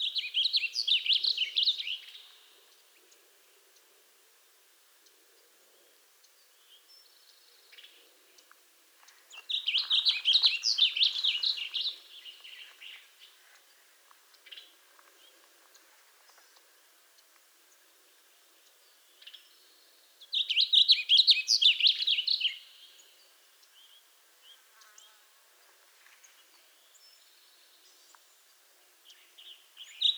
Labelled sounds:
Blue Grosbeak (Passerina caerulea)
- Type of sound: song